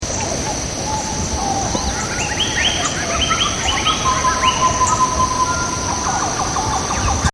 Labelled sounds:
Biak Triller (Lalage leucoptera)
- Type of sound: song
- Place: Sansundi, Biak, Papua, Indonesia
- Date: 1997-01-15 07:29